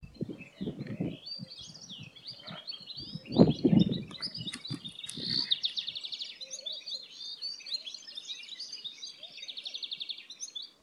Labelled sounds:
Yemen Linnet (Linaria yemenensis)
- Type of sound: song
- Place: Abha, Aseer Province, Saudi Arabia
- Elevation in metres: 2500
- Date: 2019-04-13 07:00